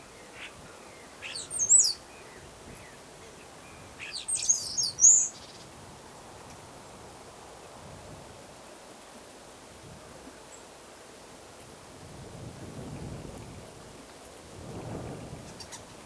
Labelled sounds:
Common Starling (Sturnus vulgaris)